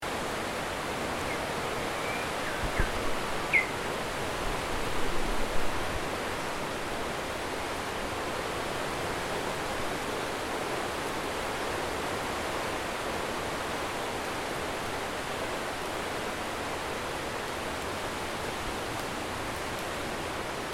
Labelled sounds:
Antioquia Wren (Thryophilus sernai)
- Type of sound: song
- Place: Liborina, Antioquia, Colombia
- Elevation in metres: 460
- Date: 2017-07-21 07:30